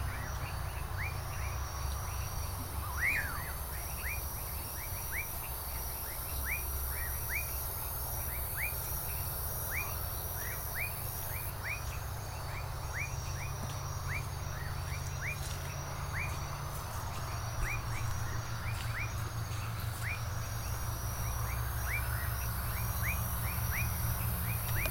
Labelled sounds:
Pauraque (Nyctidromus albicollis)
- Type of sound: song